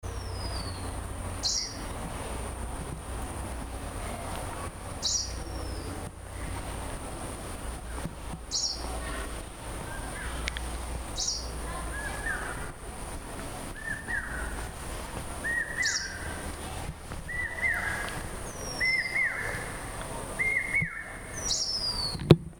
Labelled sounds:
Greenish Warbler (Phylloscopus trochiloides)
- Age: adult
- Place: Singinawa Jungle Lodge, Baihar, Balaghat, Madhya Pradesh, India
- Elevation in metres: 550
- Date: 2021-03-29 17:30